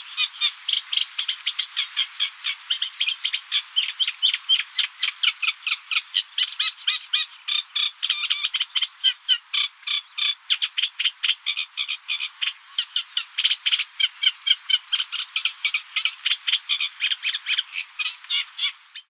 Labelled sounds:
Eurasian Reed Warbler (Acrocephalus scirpaceus)
- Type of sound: song